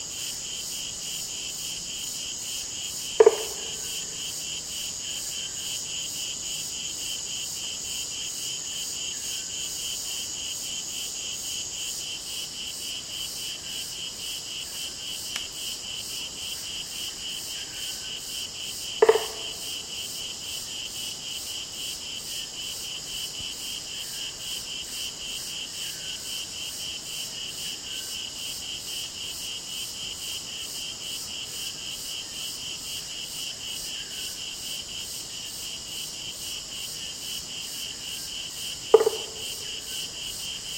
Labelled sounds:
Red-necked Woodpecker (Campephilus rubricollis)
- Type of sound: Drumming
- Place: Corredeiras do Bem Querer, Roraima, Brazil
- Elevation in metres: 80
- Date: 2013-01-18 10:00